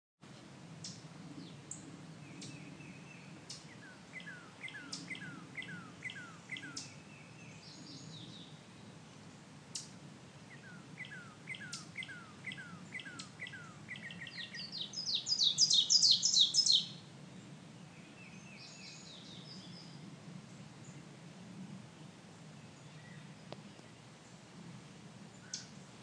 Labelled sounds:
Ovenbird (Seiurus aurocapilla)
- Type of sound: song
- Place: Lake Cormorant, DeSoto County, Mississippi, United States
- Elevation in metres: 60
- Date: 2015-05-10 10:30
- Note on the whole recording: Heard singing while walking down road. Never did get a look at the bird. It was in dense understory vegetation